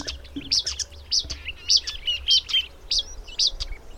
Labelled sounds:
Red-faced Cisticola (Cisticola erythrops)
- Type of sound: song
- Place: Elmina, Komenda, Central, Ghana
- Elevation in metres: 10
- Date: 2001-01-15 10:30
- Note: Possibly filtered. Near Elmina on a hillside, but no exact coordinates